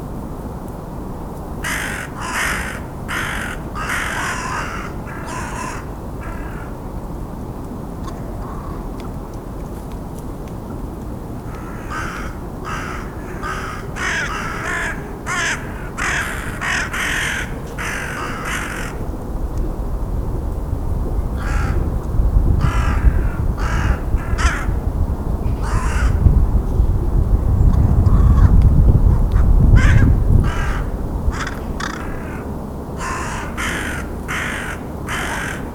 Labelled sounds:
Hooded Crow (Corvus cornix)